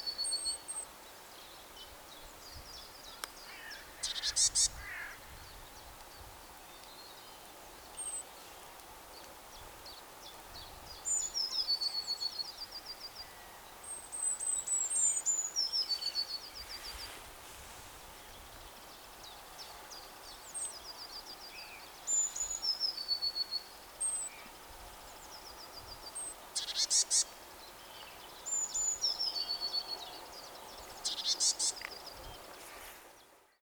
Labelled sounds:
Eurasian Blue Tit (Cyanistes caeruleus)